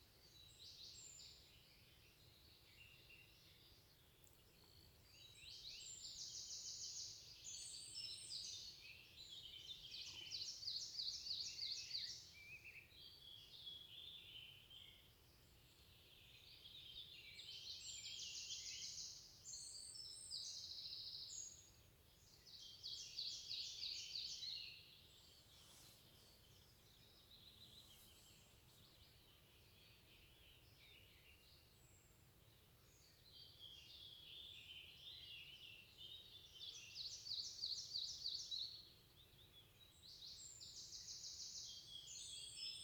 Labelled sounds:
Red-breasted Flycatcher (Ficedula parva)
- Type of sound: song